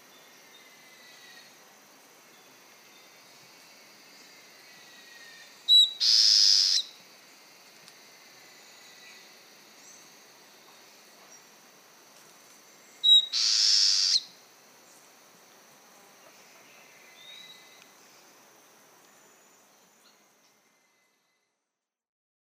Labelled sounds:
Ochre-rumped Antbird (Drymophila ochropyga)
- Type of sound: song